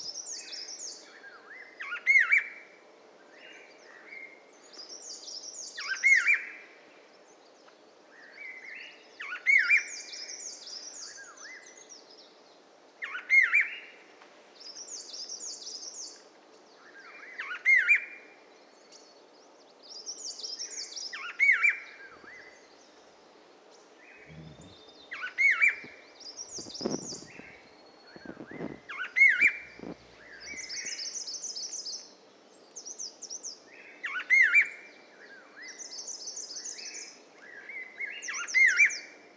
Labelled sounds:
Silver-eared Laughingthrush (Trochalopteron melanostigma)
- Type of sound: song